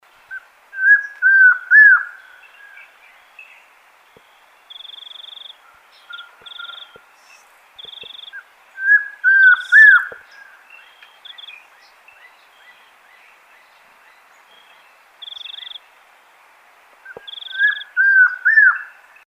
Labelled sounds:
Chestnut-crowned Antpitta (Grallaria ruficapilla)
- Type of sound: song
- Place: Celendín, Peru
- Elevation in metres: 3000
- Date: 2010-12-19